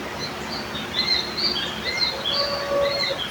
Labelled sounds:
Great Kiskadee (Pitangus sulphuratus)
- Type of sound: song
- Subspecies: caucensis
- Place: Vereda La Selva, Popayán, Cauca, Colombia
- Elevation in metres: 1860
- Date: 2020-05-09 06:00
- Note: El audio fue editado y se acortaron los intervalos entre vocalizaciones